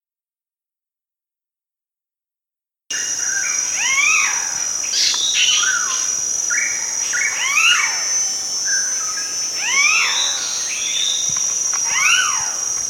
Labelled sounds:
Banded Broadbill (Eurylaimus javanicus)
- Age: adult, juvenile
- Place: Phu Chong Na Yoi National Park, Thailand
- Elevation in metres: 240
- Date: 2021-07-01 14:00